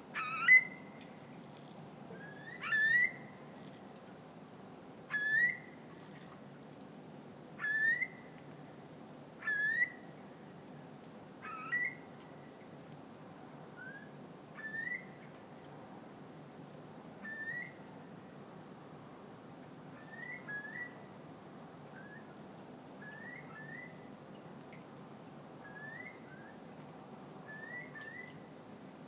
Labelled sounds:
Eurasian Curlew (Numenius arquata)